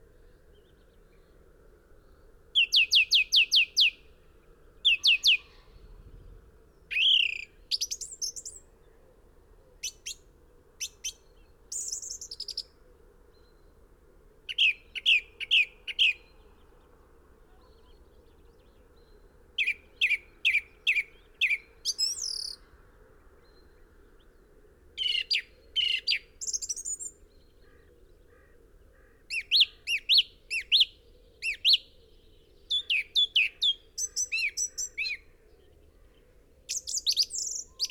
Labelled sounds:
Song Thrush (Turdus philomelos)
- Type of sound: song
- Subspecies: clarkei
- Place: Ryedale District (near Helperthorpe), North Yorkshire, England, United Kingdom
- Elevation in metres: 80
- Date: 2020-03-26 05:33